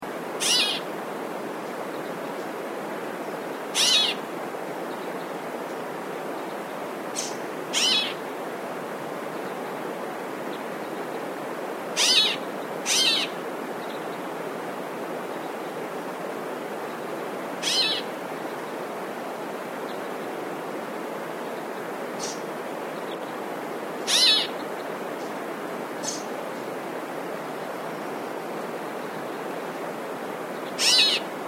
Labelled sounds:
Golden-winged Cacique (Cacicus chrysopterus)
- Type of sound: call
- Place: Río Escalera upper camp, Tariquia, Tarija, Bolivia
- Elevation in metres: 2150
- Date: 1992-09-27
- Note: Two birds.Early morning